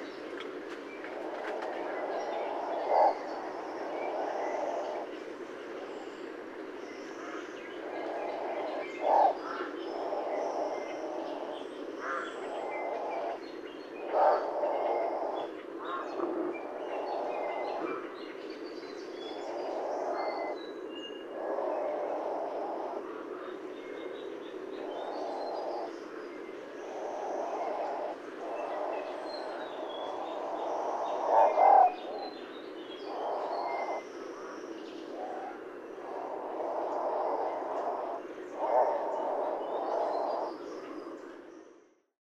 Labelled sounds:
Guinea Turaco (Tauraco persa)
- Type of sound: song